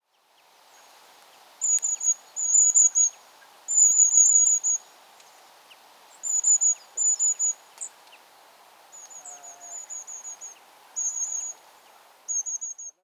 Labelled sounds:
Long-tailed Tit (Aegithalos caudatus)
- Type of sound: call
- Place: Väljaküla, Saarde Parish, Pärnu maakond, Estonia
- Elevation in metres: 50
- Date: 2023-09-25 08:30